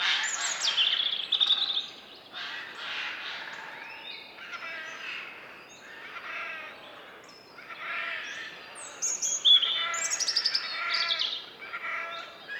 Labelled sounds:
Eurasian Jay (Garrulus glandarius)
- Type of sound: call